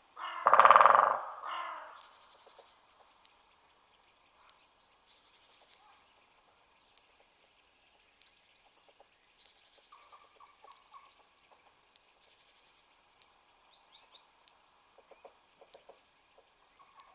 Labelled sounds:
Great Spotted Woodpecker (Dendrocopos major)